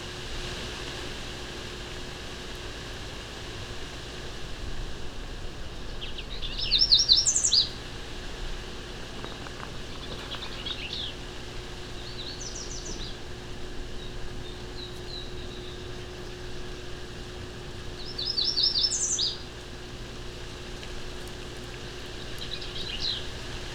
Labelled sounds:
Bell's Vireo (Vireo bellii)
- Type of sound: song